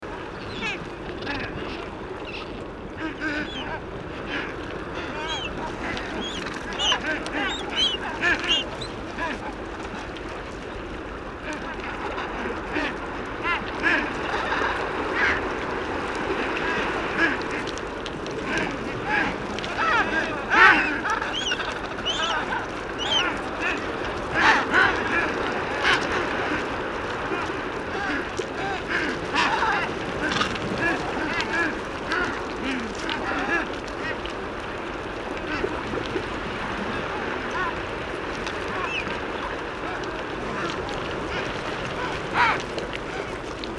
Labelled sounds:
Adelie Penguin (Pygoscelis adeliae)
- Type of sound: call
- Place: Brown Bluff, Antarctica
- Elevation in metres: 110
- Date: 2015-02-18 09:45
- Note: natural vocalization; calls from a group of ten or so birds loafing on a gravel beach. Most of the lower pitched calls are from adult birds, while the high-pitched calls are from juveniles